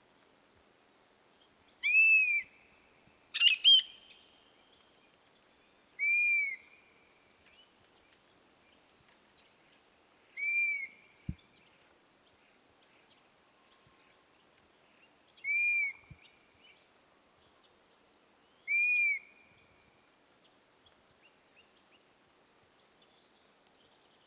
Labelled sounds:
Dusky-capped Flycatcher (Myiarchus tuberculifer)
- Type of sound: call